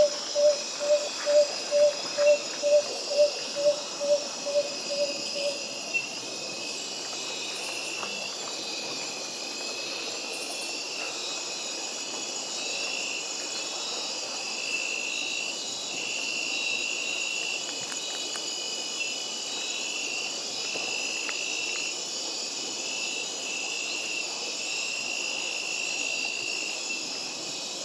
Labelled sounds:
Tawny-bellied Screech Owl (Megascops watsonii)
- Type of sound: song